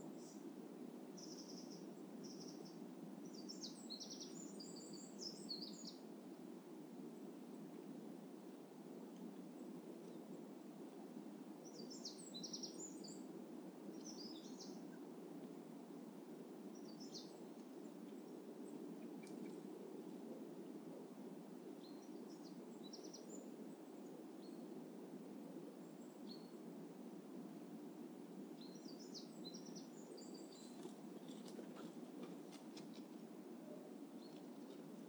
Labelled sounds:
Eurasian Wren (Troglodytes troglodytes)